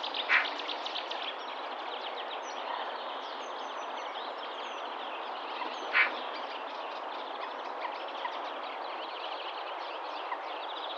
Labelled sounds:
Eurasian Magpie (Pica pica)
- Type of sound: call